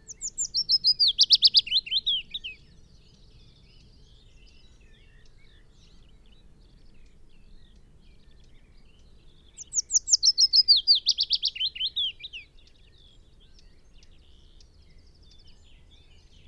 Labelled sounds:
Willow Warbler (Phylloscopus trochilus)
- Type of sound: song